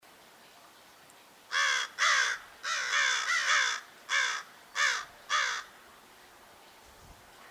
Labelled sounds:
American Crow (Corvus brachyrhynchos)
- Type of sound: call
- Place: Sault Ste. Marie, Chippewa County, Michigan, United States
- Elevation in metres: 190
- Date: 2016-03-26 14:30